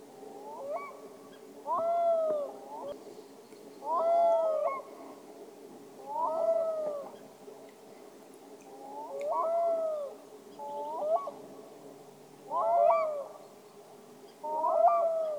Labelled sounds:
Black-throated Loon (Gavia arctica)